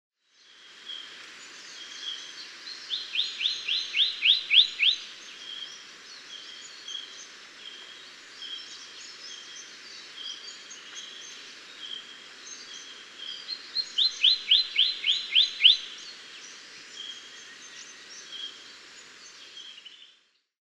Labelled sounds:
Lesser Cuckooshrike (Lalage fimbriata)
- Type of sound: song
- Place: Kawag Danum, Sabah, Borneo, Malaysia
- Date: 2017-02-14 16:30